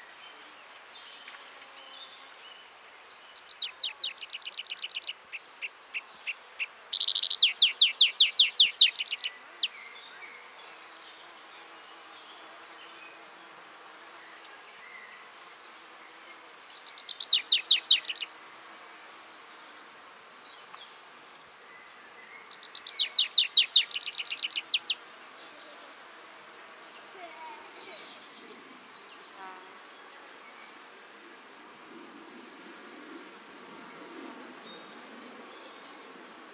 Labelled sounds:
Tree Pipit (Anthus trivialis)
- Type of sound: song